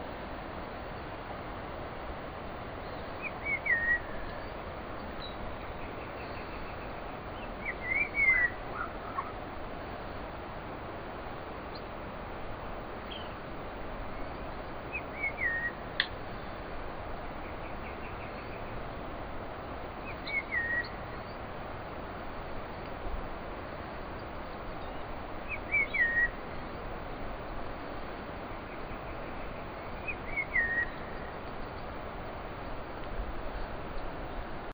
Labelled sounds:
Slate-colored Grosbeak (Saltator grossus)
- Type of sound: song